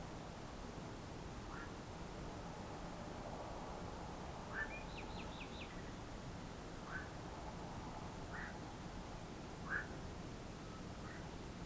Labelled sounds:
Black-crowned Night Heron (Nycticorax nycticorax)
- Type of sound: nocturnal flight call
- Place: Vescovato, Haute-Corse, Corse, France
- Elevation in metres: 50
- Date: 2020-04-13 23:30